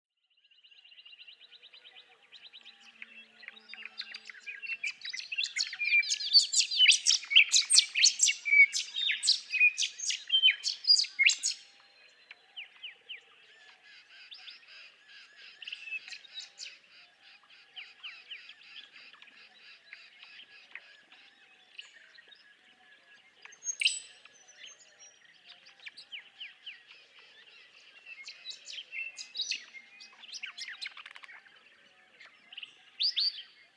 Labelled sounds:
Rufous Songlark (Cincloramphus mathewsi)
- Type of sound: song
- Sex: male
- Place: White Cliffs, Central Darling Shire Council, New South Wales, Australia
- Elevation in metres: 160
- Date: 2020-08-25 07:00